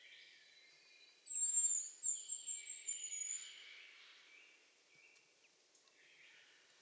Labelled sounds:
Hazel Grouse (Tetrastes bonasia)
- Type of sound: song
- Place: Grande-Rivière Château, Jura, Bourgogne-Franche-Comté, France
- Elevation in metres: 1100
- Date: 2021-04-05 07:00